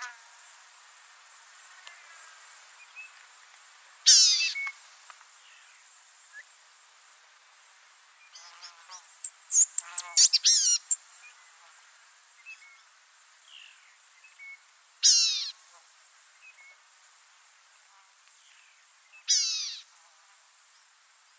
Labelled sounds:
Blue-grey Gnatcatcher (Polioptila caerulea)